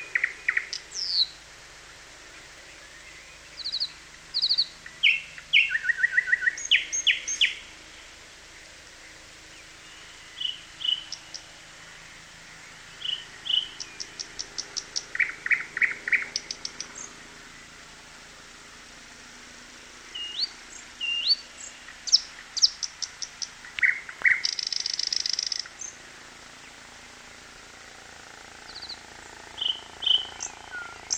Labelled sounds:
Thrush Nightingale (Luscinia luscinia)
- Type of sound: song